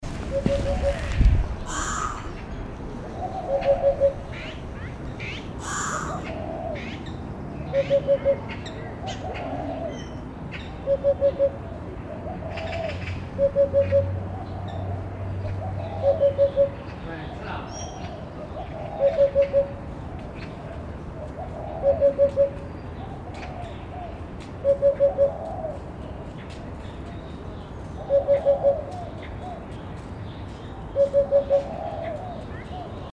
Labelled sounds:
Eurasian Hoopoe (Upupa epops)
- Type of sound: song
- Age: adult
- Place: Beijing, Yuanmingyuan Park, China
- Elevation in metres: 50
- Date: 2022-04-17 07:30